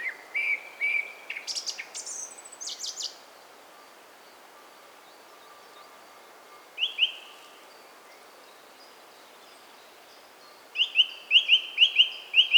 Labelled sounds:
Song Thrush (Turdus philomelos)
- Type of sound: song